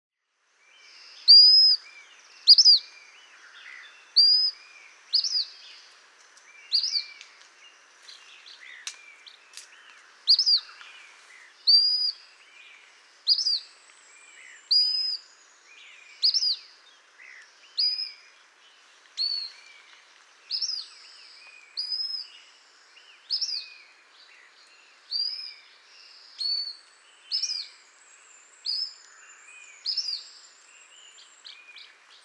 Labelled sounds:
Patagonian Tyrant (Colorhamphus parvirostris)
- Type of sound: call, song
- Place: PN Puyehue-Aguas Calientes, X Región, Chile
- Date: 2018-12-04 06:30